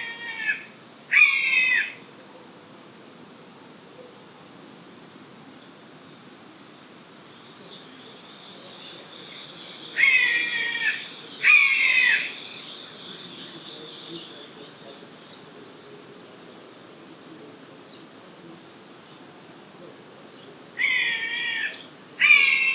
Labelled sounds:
Common Buzzard (Buteo buteo)
- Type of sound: begging call